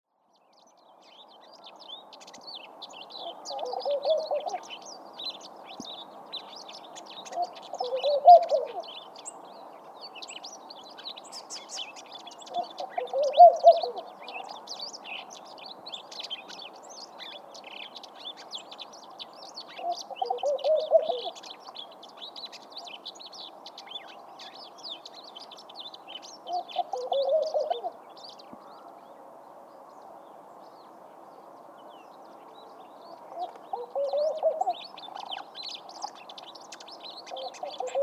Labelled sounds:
Laughing Dove (Spilopelia senegalensis)
- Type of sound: song
- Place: Langebaan Country Estate, Western Cape, South Africa
- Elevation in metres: 10
- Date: 2017-05-04 10:30
- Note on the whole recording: Ocean in the background